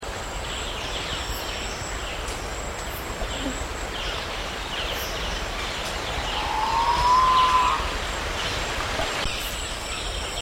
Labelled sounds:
Ivory-breasted Pitta (Pitta maxima)
- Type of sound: call, agitated call
- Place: Sidangoli, Halmahera, Indonesia
- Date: 2006-09-06